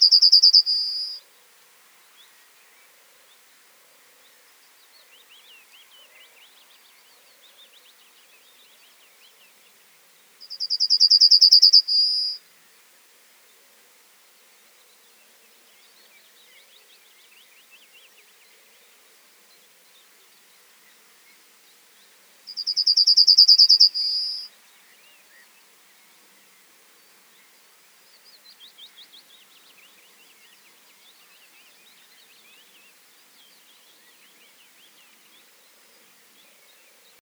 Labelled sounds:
Yellowhammer (Emberiza citrinella)